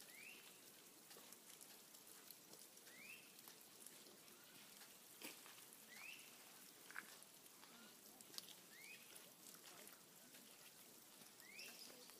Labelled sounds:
Great Crested Flycatcher (Myiarchus crinitus)
- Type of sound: call